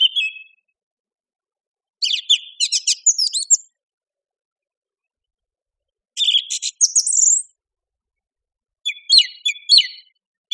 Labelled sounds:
Song Thrush (Turdus philomelos)
- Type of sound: song